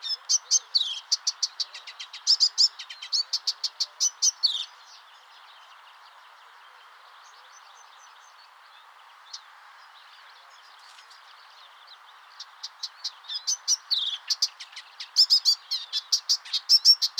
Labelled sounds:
Western Olivaceous Warbler (Iduna opaca)